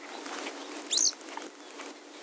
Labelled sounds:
Western Yellow Wagtail (Motacilla flava)
- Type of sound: call, flight call
- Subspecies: cinereocapilla
- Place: Gemeinde Hard (near Fußach), Bregenz, Vorarlberg, Austria
- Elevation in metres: 400
- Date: 2021-04-30 10:00
- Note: I have seen at least 30 Yellow Wagtails (flock). The male birds I have seen well I assigned to either subsp. thunbergi or subsp. flava (migrating birds). But this flight call resembles flight calls of the southwestern taxa (iberiae, cinereocapilla, feldegg) according to Bot et al. 2014 (Dutch Birding 36: 295-311). Most likely it is subsp. cinereocapilla ?